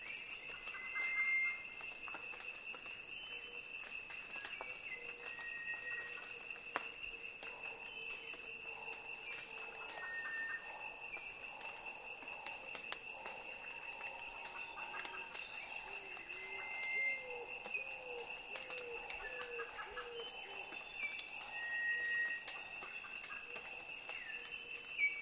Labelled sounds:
Brown Illadopsis (Illadopsis fulvescens)
- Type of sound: song
- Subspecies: gularis
- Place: Parc National de la Forêt de Taï, Ivory Coast
- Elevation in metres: 130
- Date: 2017-01-16 08:00
- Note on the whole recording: Dew drops